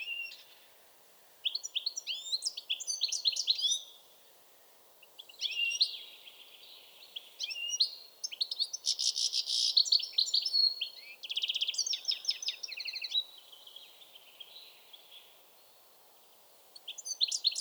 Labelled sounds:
European Goldfinch (Carduelis carduelis)
- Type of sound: song